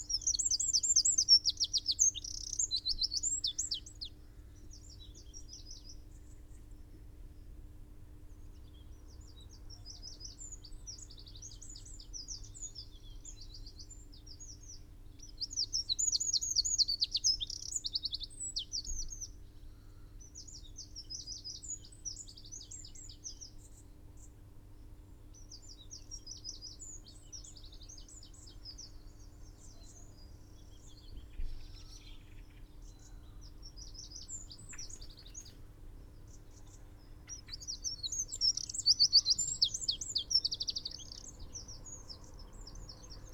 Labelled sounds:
Eurasian Wren (Troglodytes troglodytes)